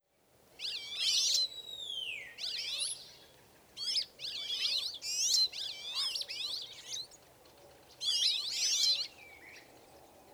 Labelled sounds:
Rock Sparrow (Petronia petronia)
- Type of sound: call
- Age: adult
- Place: Tierra de Alba (near Olmillos de Castro), Zamora, Castile and León, Spain
- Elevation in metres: 800
- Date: 2023-04-05 08:30
- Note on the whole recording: Bird calls in a stone tower, where they are nesting